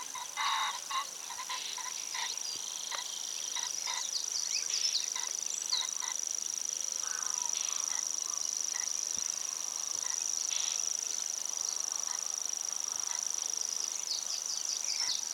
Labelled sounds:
Common Grasshopper Warbler (Locustella naevia)
- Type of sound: song